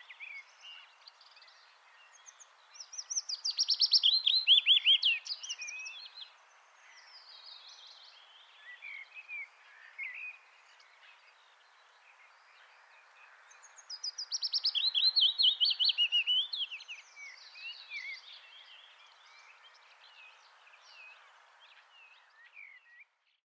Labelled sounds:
Willow Warbler (Phylloscopus trochilus)
- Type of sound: song